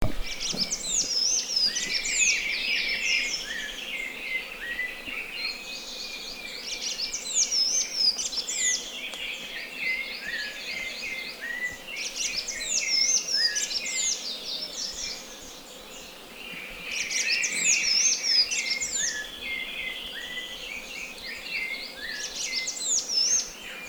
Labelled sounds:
Golden-chevroned Tanager (Thraupis ornata)
- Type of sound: song
- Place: São Miguel Arcanjo, São Paulo, Brazil
- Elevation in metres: 800
- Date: 2014-10-18 07:30
- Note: FCF01355 - Fonoteca Casa da Floresta